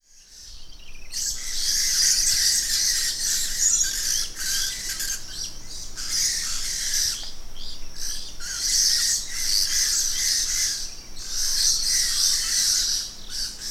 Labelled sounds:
Olive-headed Lorikeet (Trichoglossus euteles)
- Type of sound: call
- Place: Telecom Trail, Apui, Alor, Indonesia
- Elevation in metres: 1200
- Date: 2016-10-18 11:30
- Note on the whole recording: Calls of many birds feeding in a fruiting tree